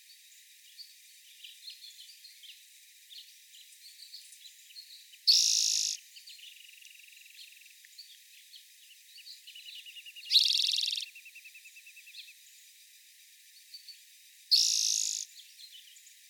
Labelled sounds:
Spotted Towhee (Pipilo maculatus)
- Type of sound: song